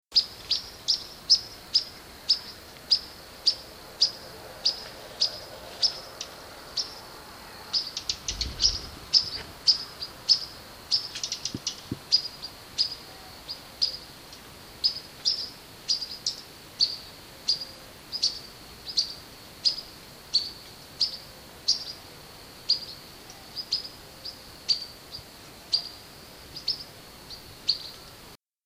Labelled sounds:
European Pied Flycatcher (Ficedula hypoleuca)
- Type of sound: call
- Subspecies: hypoleuca
- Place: Parentis-en-Born, Landes forest, Aquitaine, France
- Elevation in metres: 40
- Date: 2013-09-01 14:30
- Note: Three migrating birds were hunting for insects in the garden, perching on apple-tree and diving for catching preys on the ground. Some disturbances by people passing through the garden. The three birds have reached higher branches in nearby oak-trees while calling loudly